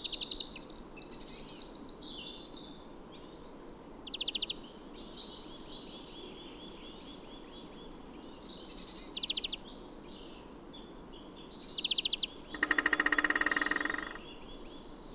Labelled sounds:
White-backed Woodpecker (Dendrocopos leucotos)
- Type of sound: drumming